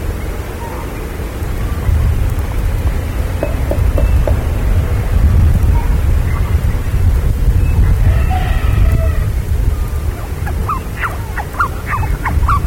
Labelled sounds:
Bicolored Wren (Campylorhynchus griseus)
- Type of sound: song